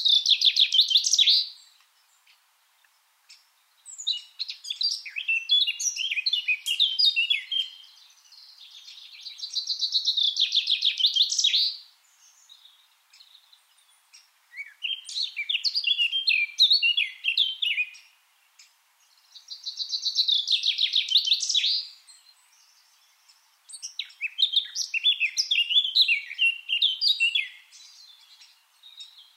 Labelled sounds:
Eurasian Blackcap (Sylvia atricapilla)
- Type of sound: song